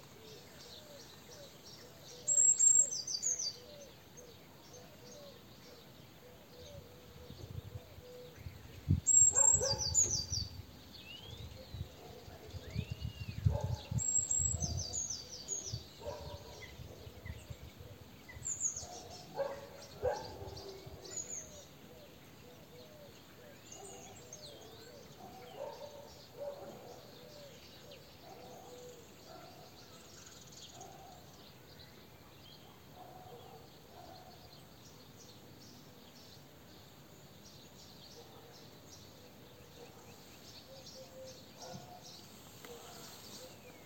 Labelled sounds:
Eurasian Blue Tit (Cyanistes caeruleus)
- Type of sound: call